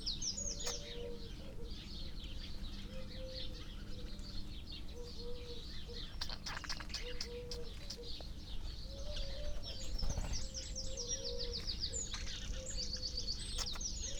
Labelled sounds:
Common Starling (Sturnus vulgaris)